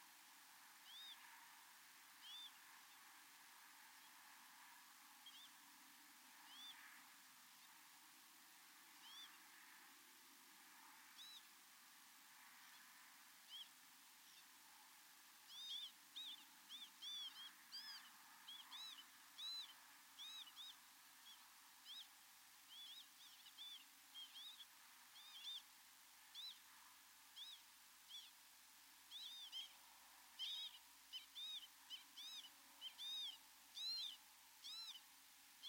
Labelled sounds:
Northern Lapwing (Vanellus vanellus)
- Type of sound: alarm call